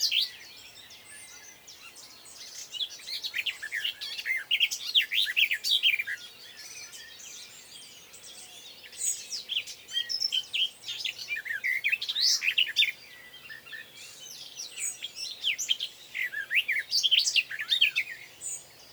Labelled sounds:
Garden Warbler (Sylvia borin)
- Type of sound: song